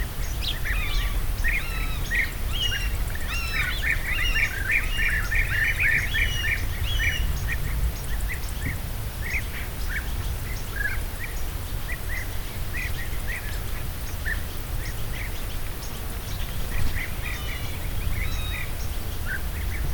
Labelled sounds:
Common Buzzard (Buteo buteo)
- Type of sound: call
- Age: juvenile
- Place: Atessa, Province of Chieti, Abruzzo, Italy
- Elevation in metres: 140
- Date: 2022-08-15 13:00